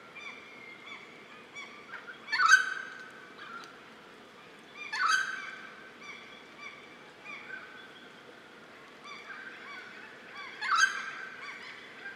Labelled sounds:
Noisy Friarbird (Philemon corniculatus)